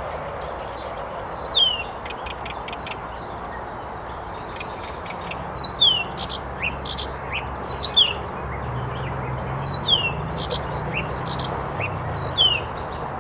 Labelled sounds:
Blyth's Reed Warbler (Acrocephalus dumetorum)
- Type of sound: song